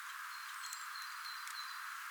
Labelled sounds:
Great Tit (Parus major)
- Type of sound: song
- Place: Rechka Mishiha village at Baikal Ringing Station, Tankhoy, Irkutsk, Russian Federation
- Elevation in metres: 461
- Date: 2018-05-27 14:16